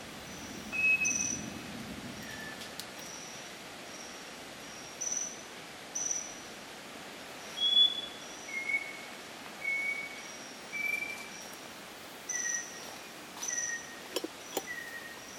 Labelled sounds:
Southern Nightingale-Wren (Microcerculus marginatus)
- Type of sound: song
- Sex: male
- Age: adult
- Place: Sinop, Cascalheiras - Mato Grosso, Brazil
- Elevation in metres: 340
- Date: 2023-02-16 17:04
- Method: in the hand